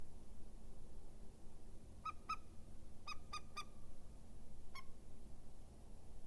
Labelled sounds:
Common Moorhen (Gallinula chloropus)
- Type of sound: call, flight call, nocturnal flight call
- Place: Flamborough, East Riding of Yorkshire, England, United Kingdom
- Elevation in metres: 50
- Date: 2024-02-19 23:30